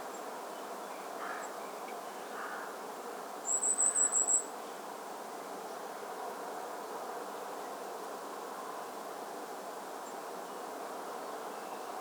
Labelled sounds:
Goldcrest (Regulus regulus)
- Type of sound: call